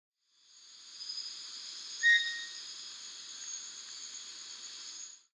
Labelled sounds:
Black-headed Parrot (Pionites melanocephalus)
- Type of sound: call
- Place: Brownsberg, Brokopondo, Suriname
- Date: 2014-03-18 08:30